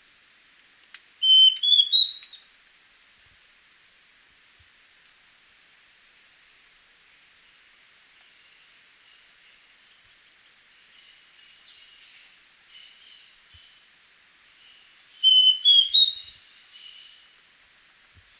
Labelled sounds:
Northern Chestnut-tailed Antbird (Sciaphylax castanea)
- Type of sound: song